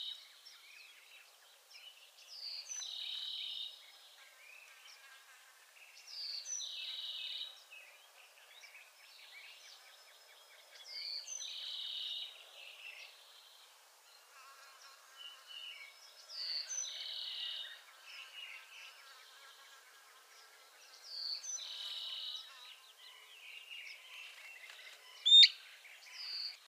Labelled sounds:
Northern Beardless Tyrannulet (Camptostoma imberbe)
- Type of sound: call